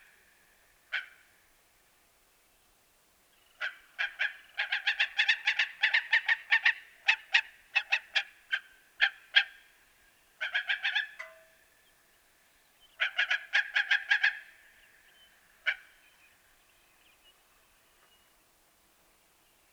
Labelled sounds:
Gyrfalcon (Falco rusticolus)
- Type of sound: call